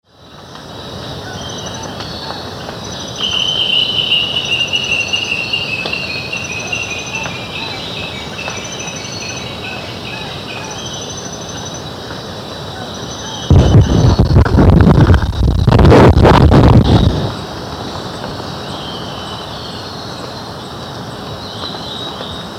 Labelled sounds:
Strong-billed Woodcreeper (Xiphocolaptes promeropirhynchus)
- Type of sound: song
- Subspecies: orenocensis
- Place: Morona-Santiago: e-slope Cord. de Cutucú: Uuntsuants, Ecuador
- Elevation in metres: 650
- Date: 2002-01-23 06:20